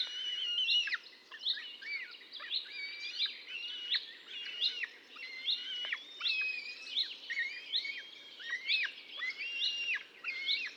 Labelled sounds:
White-tailed Eagle (Haliaeetus albicilla)
- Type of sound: begging call